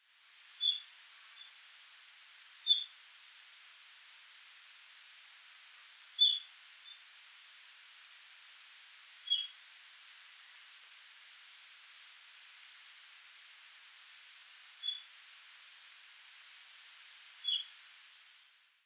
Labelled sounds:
Bianchi's Warbler (Phylloscopus valentini)
- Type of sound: call
- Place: Phôngsali (track west of Phou Fa), Phongsali, Laos
- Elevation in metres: 1400
- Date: 2023-11-25 13:15